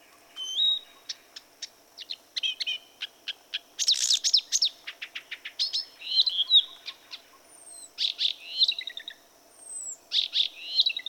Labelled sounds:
Blyth's Reed Warbler (Acrocephalus dumetorum)